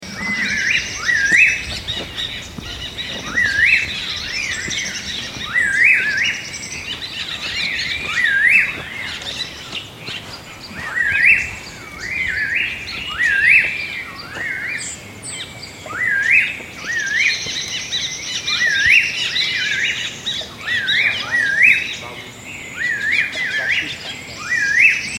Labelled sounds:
Assam Laughingthrush (Trochalopteron chrysopterum)
- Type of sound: song
- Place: Mount Victoria, Myanmar
- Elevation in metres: 2800
- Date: 2015-12-10 10:00